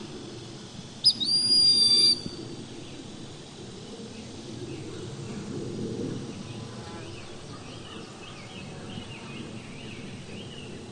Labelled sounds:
Broad-winged Hawk (Buteo platypterus)